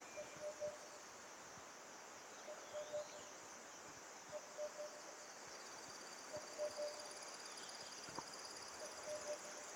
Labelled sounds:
Sunda Cuckoo (Cuculus lepidus)
- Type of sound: song
- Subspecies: insulindae
- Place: Gunung Alab Resort, Crocker Range NP, Sabah, Borneo, Malaysia
- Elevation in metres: 1800
- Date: 2009-07-07 09:30